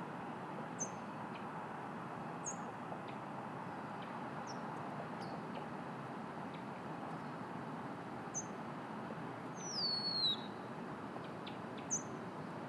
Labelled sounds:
Golden-crowned Sparrow (Zonotrichia atricapilla)
- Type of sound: song